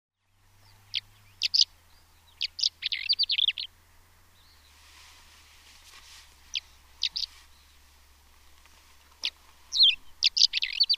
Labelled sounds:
Pied Wheatear (Oenanthe pleschanka)
- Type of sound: song and call
- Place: Sharyn canyon, Kazakhstan
- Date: 2023-05-19 12:30